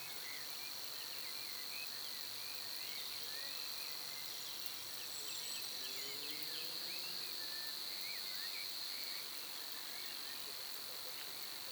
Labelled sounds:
Savi's Warbler (Locustella luscinioides)